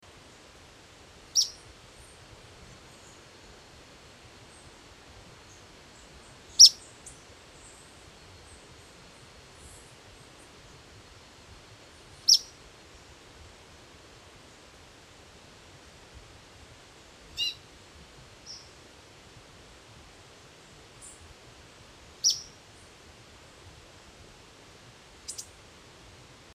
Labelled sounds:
Orange-bellied Euphonia (Euphonia xanthogaster)
- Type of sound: call
- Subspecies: brevirostris
- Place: La Guatemala, along the Rio Zuñag, Tungurahua, Ecuador
- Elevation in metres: 1250
- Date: 2010-08-06 07:00